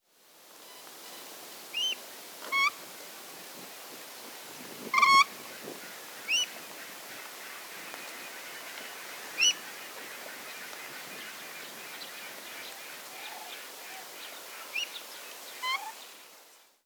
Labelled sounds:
Siberian Crane (Leucogeranus leucogeranus)
- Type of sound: flight call
- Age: adult, juvenile
- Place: 白鹤洲(Baghogzhiu), Shangrao, Jiangxi, China
- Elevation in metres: 20
- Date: 2024-01-27 11:03
- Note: a family of three flying overhead, the higher thinner whistle uttered by the juvinal